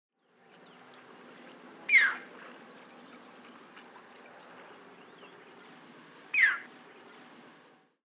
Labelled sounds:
Green Heron (Butorides virescens)
- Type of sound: flight call
- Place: Biolab Road, Canaveral National Seashore, Brevard County, Florida, United States
- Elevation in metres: 0
- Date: 2013-07-23 08:12
- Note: two individuals in flight over marsh